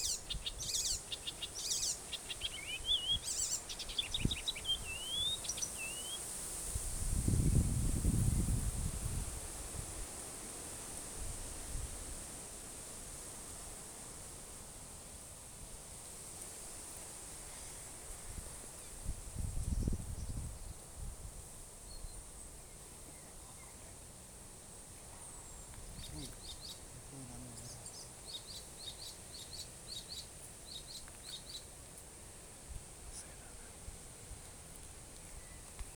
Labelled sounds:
Icterine Warbler (Hippolais icterina)
- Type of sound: song